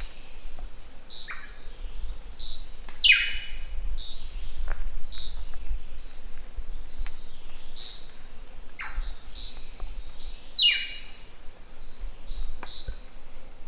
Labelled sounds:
Pearly-eyed Thrasher (Margarops fuscatus)
- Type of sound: song